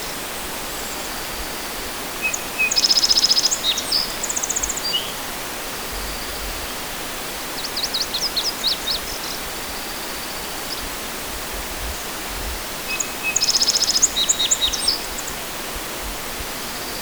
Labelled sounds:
Song Sparrow (Melospiza melodia)
- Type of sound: song
- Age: adult
- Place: Sierra Nevada (near Tahoe City), Placer County, California, United States
- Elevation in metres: 1900
- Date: 2021-06-29 07:00
- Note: Bird was a little below at the bridge over Blackwood Creek. High pass filter (250 Hz), and noise filter reduction applied